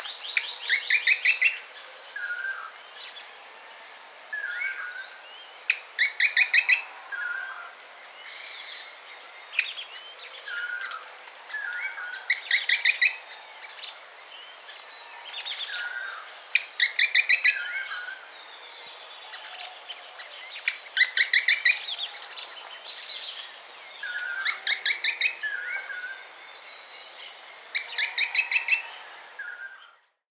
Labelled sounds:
Pearly-vented Tody-Tyrant (Hemitriccus margaritaceiventer)
- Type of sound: call
- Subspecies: septentrionalis
- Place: Mana Dulce, Cundinamarca, Colombia
- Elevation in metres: 380
- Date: 2020-03-05 09:30
- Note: same ind. XC534543